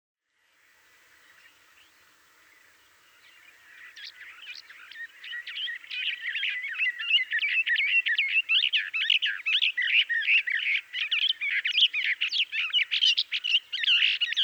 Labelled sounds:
Bendire's Thrasher (Toxostoma bendirei)
- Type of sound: song
- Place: south of Arizona City, Pinal County, Arizona, United States
- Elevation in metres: 480
- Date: 2013-04-10 08:26
- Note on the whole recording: -sang from top of mesquite -a continuation of the same song of XC140784 for an over 14 minute recording